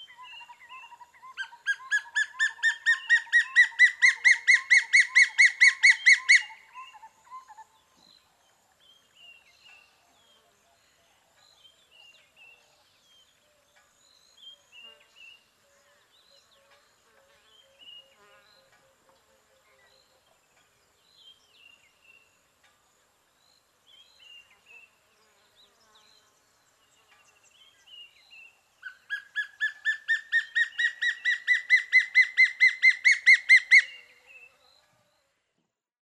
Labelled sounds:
Dark Chanting Goshawk (Melierax metabates)
- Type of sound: call